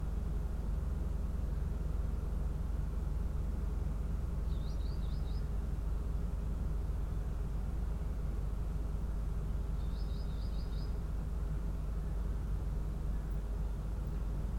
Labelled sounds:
Green Sandpiper (Tringa ochropus)
- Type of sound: nocturnal flight call
- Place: Précy-sous-Thil, Côte-d'Or, Bourgogne-Franche-Comté, France
- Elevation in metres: 320
- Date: 2021-04-19 21:17